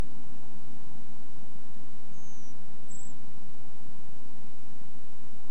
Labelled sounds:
Common Blackbird (Turdus merula)
- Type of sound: nocturnal flight call
- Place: Ballyvoge, Cork, County Cork, Ireland
- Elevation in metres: 50
- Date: 2021-11-02 02:00